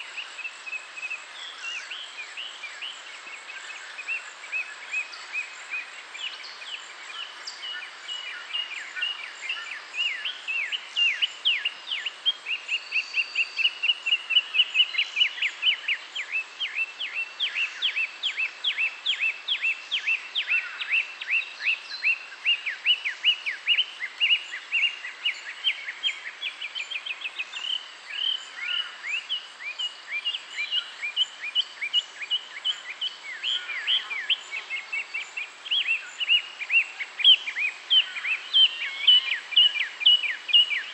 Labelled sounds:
Miombo Scrub Robin (Cercotrichas barbata)
- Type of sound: song
- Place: Lukusuzi NP, Eastern province, Zambia
- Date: 2017-12-07 17:15